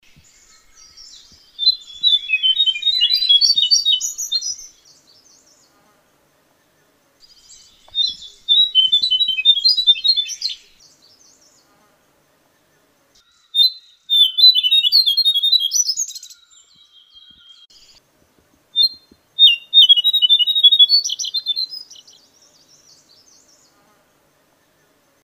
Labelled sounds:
Rusty-bellied Shortwing (Brachypteryx hyperythra)
- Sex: male
- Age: adult
- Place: Gedu, Chukha, Bhutan
- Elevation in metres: 2100
- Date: 2020-05-07 16:00